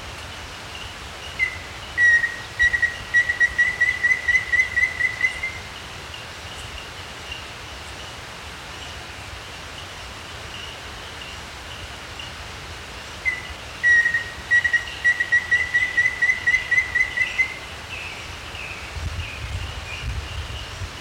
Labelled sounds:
Chestnut-naped Antpitta (Grallaria nuchalis)
- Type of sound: song